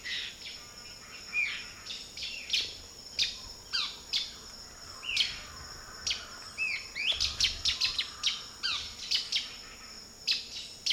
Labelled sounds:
Black-chinned Antbird (Hypocnemoides melanopogon)